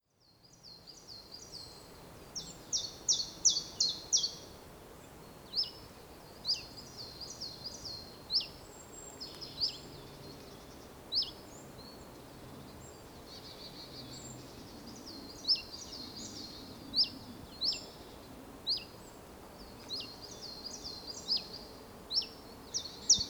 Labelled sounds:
Common Chiffchaff (Phylloscopus collybita)
- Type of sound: call, song
- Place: Naturpark Stromberg-Heuchelberg, Baden-Württemberg, Germany
- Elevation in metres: 420
- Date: 2017-04-07 15:42
- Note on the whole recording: Sweeoo call. Two Chiffchaffs, one sweeoo calling, one singing. Presumed pair.. Common Chiffchaff (Phylloscopus collybita) sweeoo calls 2017